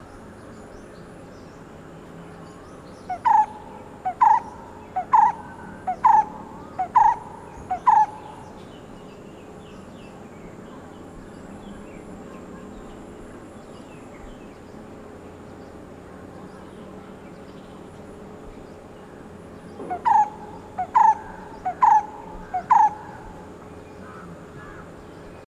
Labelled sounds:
Brown-headed Barbet (Psilopogon zeylanicus)
- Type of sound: call, song
- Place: Dehradun, Dehradun, Uttarakhand, India
- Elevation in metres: 600
- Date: 2019-04-13 16:00